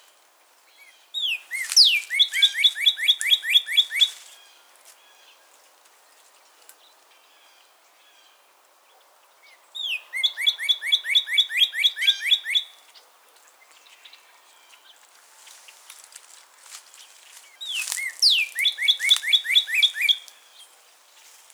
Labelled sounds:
Northern Cardinal (Cardinalis cardinalis)
- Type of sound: song
- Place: Lamar, Prowers County, Colorado, United States
- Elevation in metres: 1100
- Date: 2016-02-19 09:12